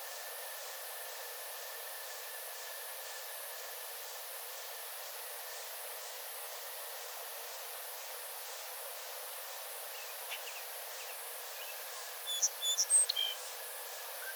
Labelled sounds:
Song Sparrow (Melospiza melodia)
- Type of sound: song